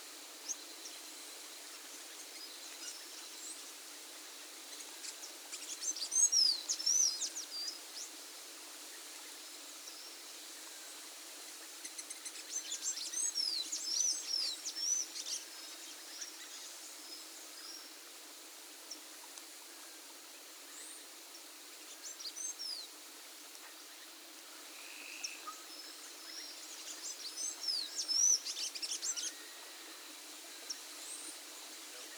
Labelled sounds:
Golden-chevroned Tanager (Thraupis ornata)
- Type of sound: song